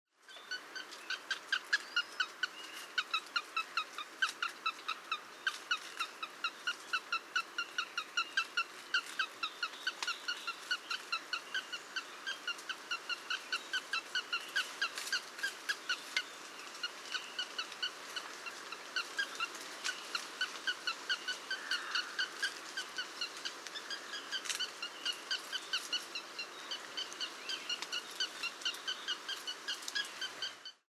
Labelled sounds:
Des Murs's Wiretail (Sylviorthorhynchus desmurii)